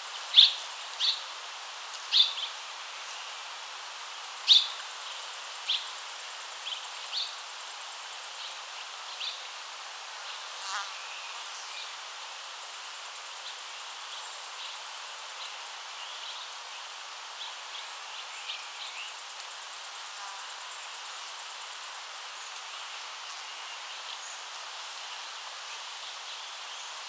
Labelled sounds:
Red-rumped Swallow (Cecropis daurica)